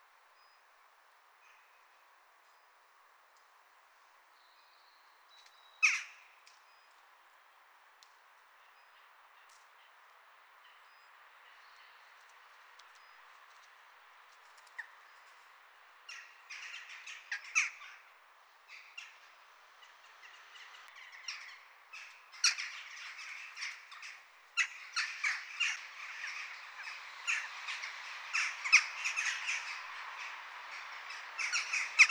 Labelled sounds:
Western Jackdaw (Coloeus monedula)
- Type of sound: call